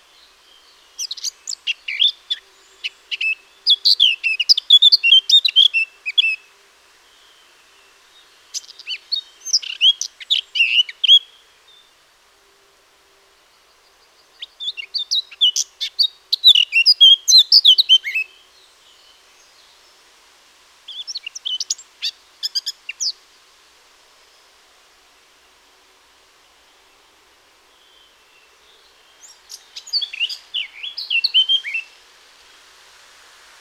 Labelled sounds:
Garden Warbler (Sylvia borin)
- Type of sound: song